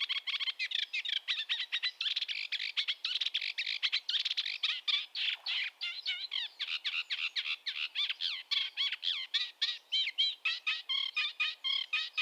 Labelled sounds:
Eurasian Reed Warbler (Acrocephalus scirpaceus)
- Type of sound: song